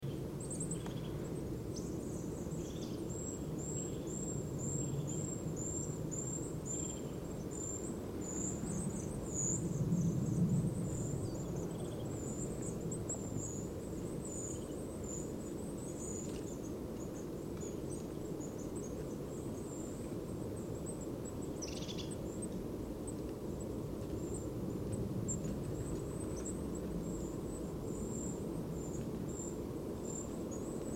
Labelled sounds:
Common Firecrest (Regulus ignicapilla)
- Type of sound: call
- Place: Saint-Martin-d'Uriage, Isère, Auvergne-Rhône-Alpes, France
- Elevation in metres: 1100
- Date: 2020-01-03 09:30